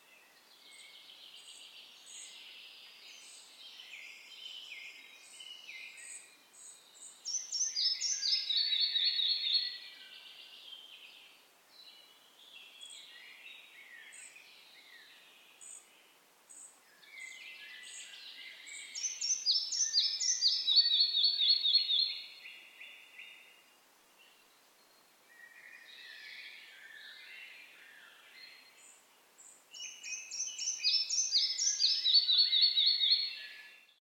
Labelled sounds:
Red-breasted Flycatcher (Ficedula parva)
- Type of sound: song